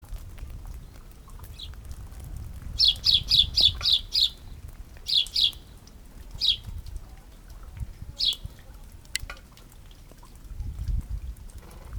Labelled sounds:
House Sparrow (Passer domesticus)
- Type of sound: call, song
- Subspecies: hyrcanus
- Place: Cəngəmiran, Lerik, Ardabil Province, Azerbaijan
- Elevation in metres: 1100
- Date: 2019-04-01 08:00